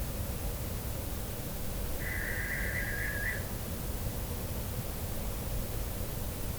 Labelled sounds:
Western Barn Owl (Tyto alba)
- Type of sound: nocturnal flight call
- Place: Angers, Maine-et-Loire, Pays de la Loire, France
- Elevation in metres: 40
- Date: 2020-04-18 04:30